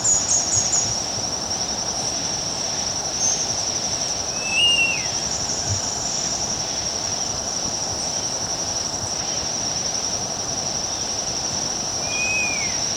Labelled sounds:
Scaled Fruiteater (Ampelioides tschudii)
- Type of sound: song